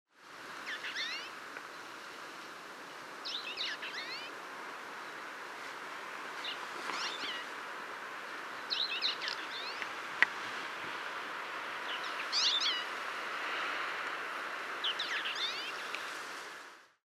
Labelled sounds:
Twite (Linaria flavirostris)
- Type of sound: song
- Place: Alashan hills between Chaka and Dulan, Qinghai, China
- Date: 2019-07-08 16:30